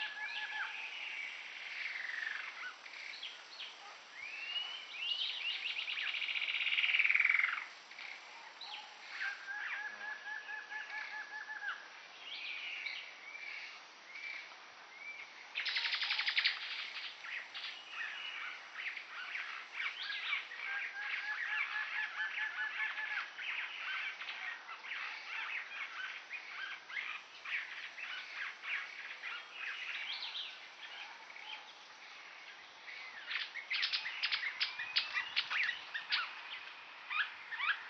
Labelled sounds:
Bluish-slate Antshrike (Thamnomanes schistogynus)